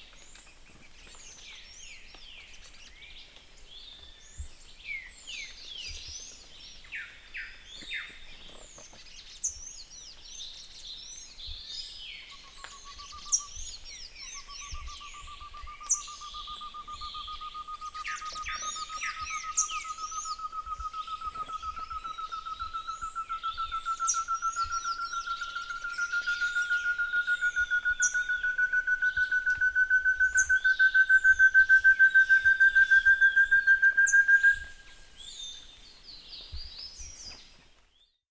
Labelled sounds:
Cryptic Antthrush (Chamaeza meruloides)
- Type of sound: song